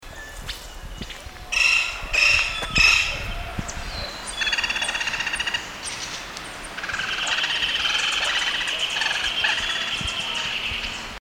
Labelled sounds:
West Indian Woodpecker (Melanerpes superciliaris)
- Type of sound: call
- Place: Soroa, Artemisa, Cuba
- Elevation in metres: 220
- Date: 2018-01-07 07:30
- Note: Group feeding on ficus